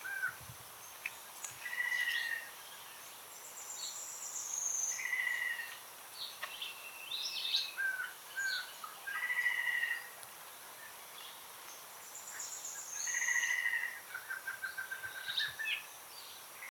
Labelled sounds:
Henna-hooded Foliage-gleaner (Clibanornis erythrocephalus)
- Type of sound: song